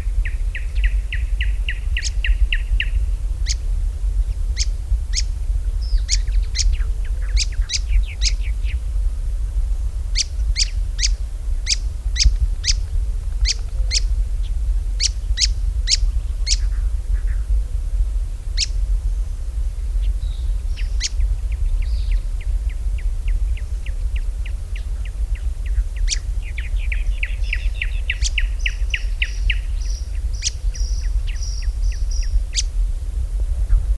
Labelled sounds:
Elegant Crescentchest (Melanopareia elegans)
- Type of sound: song